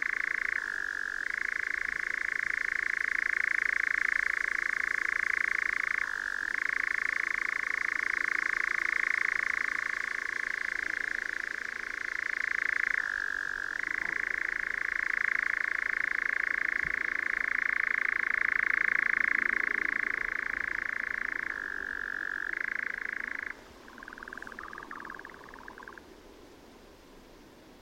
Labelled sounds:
European Nightjar (Caprimulgus europaeus)
- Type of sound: song